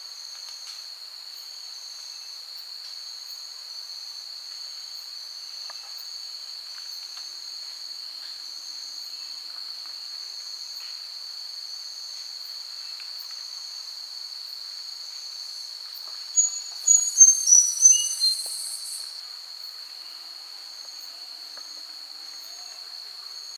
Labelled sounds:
Rufous Fantail (Rhipidura rufifrons)
- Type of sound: song